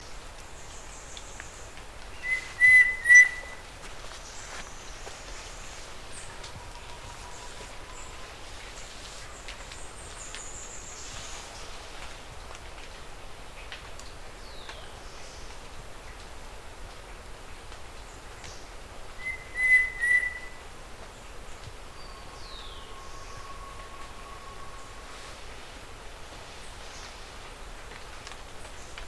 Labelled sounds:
Yellow-breasted Antpitta (Grallaria flavotincta)
- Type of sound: song
- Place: Paz de las Aves, Pichincha, Ecuador
- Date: 2006-02-24 07:00
- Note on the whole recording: ID certainty 100%. (Archiv. tape 194 side B track 23 seq. A)